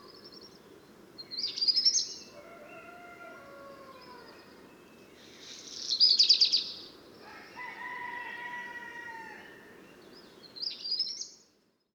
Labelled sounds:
Black Redstart (Phoenicurus ochruros)
- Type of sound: song